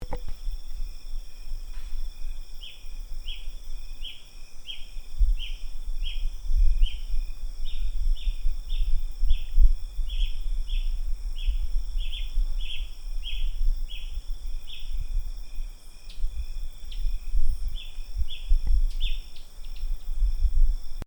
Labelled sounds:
Red-tailed Greenbul (Criniger calurus)
- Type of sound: call
- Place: Acampamento de Hormigas, Equatorial Guinea
- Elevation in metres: 800
- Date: 2016-01-24 09:00
- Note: Multiple birds calling in a mixed flock (although other flock members cannot be heard). Same birds as XC302972. eBird checklist